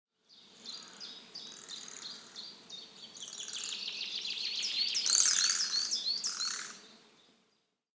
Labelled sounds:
Mistle Thrush (Turdus viscivorus)
- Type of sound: flight call
- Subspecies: viscivorus
- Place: Darkesh, Maneh Va Samalqan, North Khorasan Province, Iran
- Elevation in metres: 1600
- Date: 2022-04-30 08:25